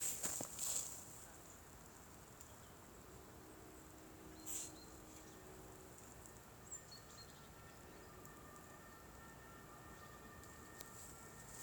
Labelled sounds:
Great Tit (Parus major)
- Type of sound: call
- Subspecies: major
- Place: Katowice Voivodeship (near Katowice), Katowice, Województwo Śląskie, Poland
- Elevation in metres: 280
- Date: 2023-11-30 13:57